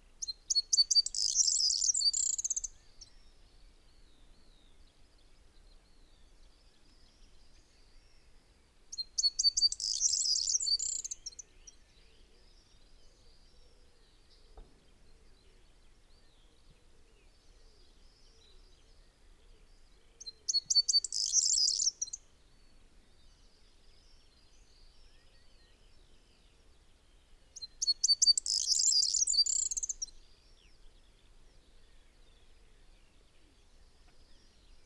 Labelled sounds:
Corn Bunting (Emberiza calandra)
- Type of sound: song